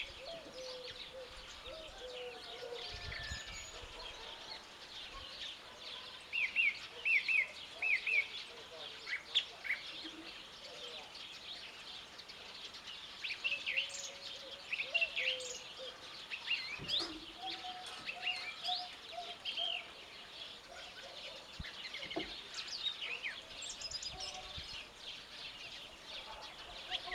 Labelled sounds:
Song Thrush (Turdus philomelos)
- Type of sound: song